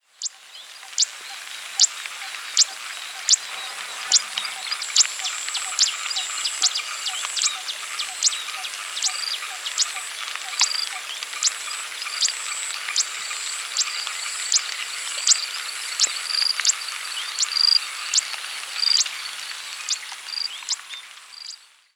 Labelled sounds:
Zitting Cisticola (Cisticola juncidis)
- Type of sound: song
- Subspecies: malaya
- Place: Wat Yai Paddyfields, Wiang Kaen District, Chiang Rai, Thailand
- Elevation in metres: 360
- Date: 2023-08-16 18:10